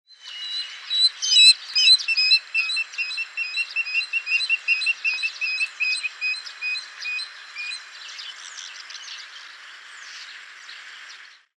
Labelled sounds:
Great Stone-curlew (Esacus recurvirostris)